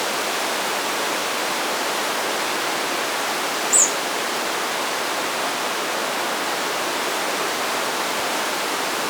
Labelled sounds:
Olive-backed Pipit (Anthus hodgsoni)
- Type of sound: flight call
- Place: Äskatorp, Kungsbacka Municipality, Hallands län, Sweden
- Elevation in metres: 10
- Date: 2022-10-11 10:00
- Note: A single call, from an unattended recording in my garden